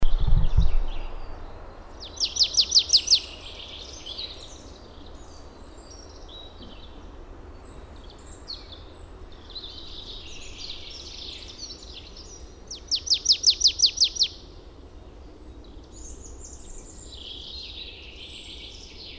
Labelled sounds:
Marsh Tit (Poecile palustris)
- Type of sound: song
- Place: Linå Vesterskov, Laven, Silkeborg Municipality, Central Denmark Region, Denmark
- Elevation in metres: 60
- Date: 2009-04-09 10:30